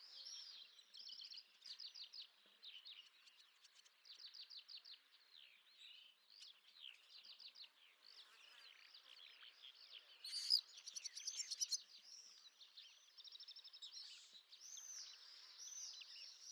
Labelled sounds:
Common Swift (Apus apus)
- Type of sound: call